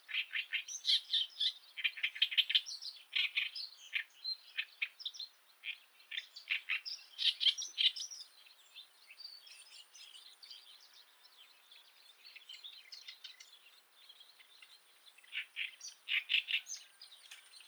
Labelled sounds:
Oriental Reed Warbler (Acrocephalus orientalis)
- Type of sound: song